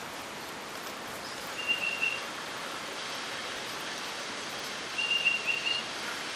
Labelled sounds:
Piratic Flycatcher (Legatus leucophaius)
- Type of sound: song
- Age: adult
- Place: Reserva Biológica de Pedra Talhada, Quebrangulo, Alagoas, Brazil
- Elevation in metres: 600
- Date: 2022-01-10 11:00